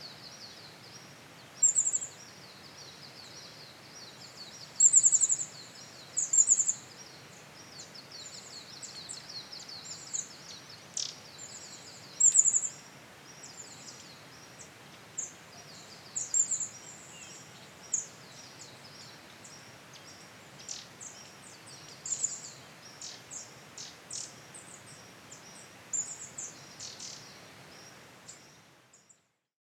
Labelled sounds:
Rufous-fronted Bushtit (Aegithalos iouschistos)
- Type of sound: call